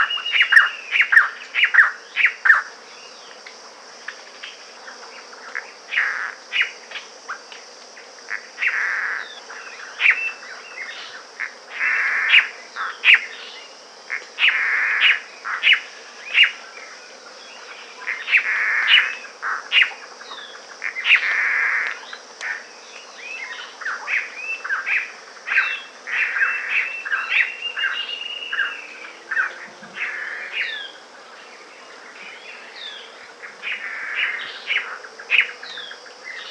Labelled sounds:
Mato Grosso Antbird (Cercomacra melanaria)